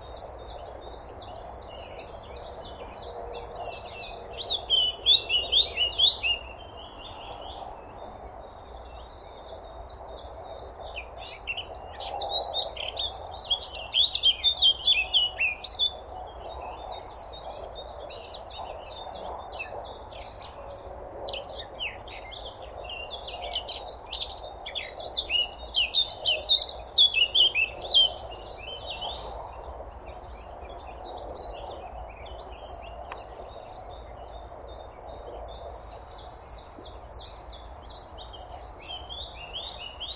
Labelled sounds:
Eurasian Blackcap (Sylvia atricapilla)
- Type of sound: song